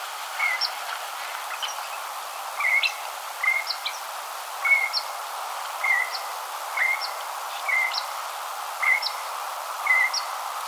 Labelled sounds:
Great Grey Shrike (Lanius excubitor)
- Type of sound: song
- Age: adult
- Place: Borskiy Rayon, Nizhegorodskaya oblast', Russian Federation
- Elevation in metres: 60
- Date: 2020-04-11 15:40
- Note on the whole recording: in the swamp